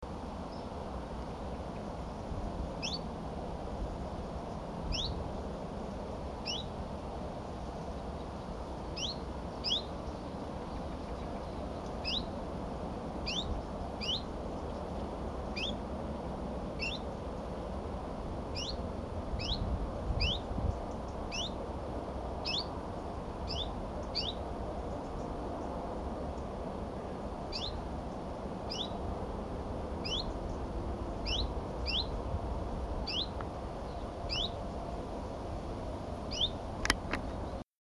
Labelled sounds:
Common Chiffchaff (Phylloscopus collybita)
- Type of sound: call
- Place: Arles, Bouches-du-Rhône, Provence-Alpes-Côte d'Azur, France
- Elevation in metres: 0
- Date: 2016-10-12 09:28